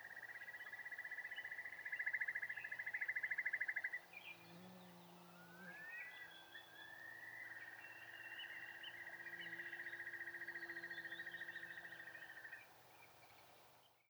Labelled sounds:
Eurasian Whimbrel (Numenius phaeopus)
- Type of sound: song